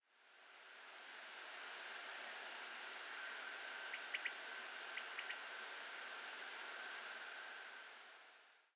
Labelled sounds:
Common Quail (Coturnix coturnix)
- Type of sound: flight call
- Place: Tychy Hetmańska (near Tychy), Tychy, śląskie, Poland
- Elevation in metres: 260
- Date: 2019-05-20 01:58